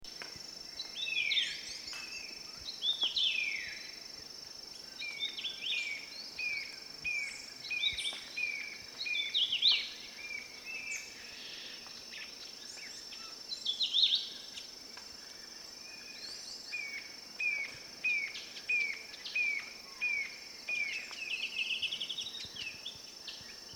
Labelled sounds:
Sclater's Antwren (Myrmotherula sclateri)
- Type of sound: call
- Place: Cristalino Jungle Lodge, MT, Brazil
- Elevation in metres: 260
- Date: 2013-09-09 08:00
- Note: Calling from canopy of terra firme